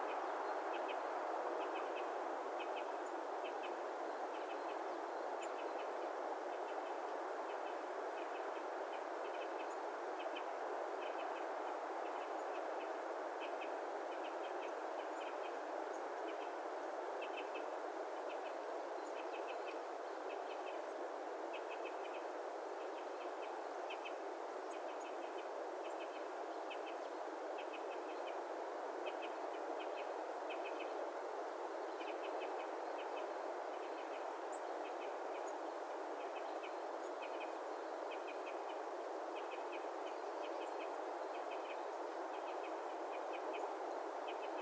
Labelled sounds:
Red Crossbill (Loxia curvirostra)
- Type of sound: call